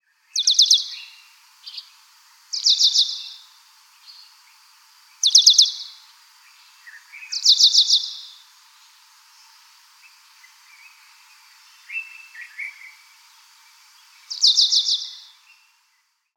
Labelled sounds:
African Pied Wagtail (Motacilla aguimp)
- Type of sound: call
- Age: adult
- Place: uMhlathuze Local Municipality (near Richards Bay), (South) Uthungulu DC, KwaZulu-Natal, South Africa
- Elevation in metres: 40
- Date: 2021-02-06 04:30
- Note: Walking on grass and feeding